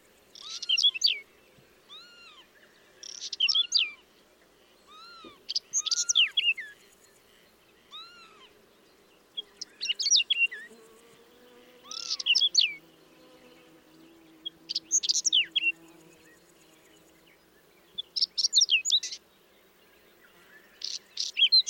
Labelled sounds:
Whinchat (Saxicola rubetra)
- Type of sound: song